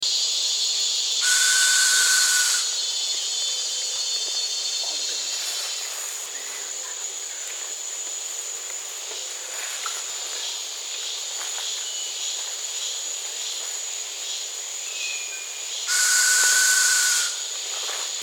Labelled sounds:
Golden-green Woodpecker (Piculus chrysochloros)
- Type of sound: call
- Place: Cristalino Jungle Lodge, MT, Brazil
- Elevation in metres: 250
- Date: 2009-08-12 09:15
- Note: near a nest hole; recorded with my shotgun mic, hence the poor recording